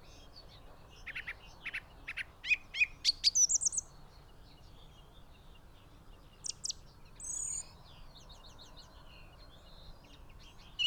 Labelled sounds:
Song Thrush (Turdus philomelos)
- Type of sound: song